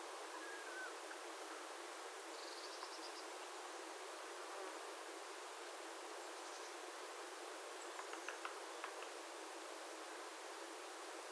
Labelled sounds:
Eurasian Jay (Garrulus glandarius)